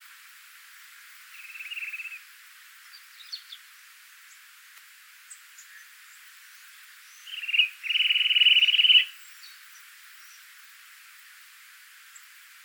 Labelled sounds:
Eurasian Nuthatch (Sitta europaea)
- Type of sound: alarm call, song
- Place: Neuburg-Schrobenhausen (near Neuburg), Oberbayern, Bayern, Germany
- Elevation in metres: 380
- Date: 2015-03-27 12:00
- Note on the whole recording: "intensive song-alarm" ---at rim of mixed forest in an 'snag-tree area'-- sound was trapped! ...sorry for the cars whose rushes on nearby street !!! -- "Vielen Dank an Hr. Maximilian R.!! -der meinen recorder Vorort Brachte" -- the type is also called 'fast trill song'